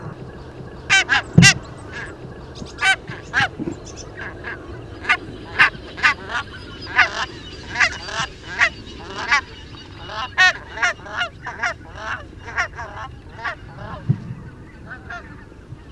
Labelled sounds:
Barnacle Goose (Branta leucopsis)
- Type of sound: call
- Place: Montfoort, Montfoort, Utrecht, Netherlands
- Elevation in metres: 0
- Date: 2021-10-17 08:15
- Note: calls from flock of 6 exx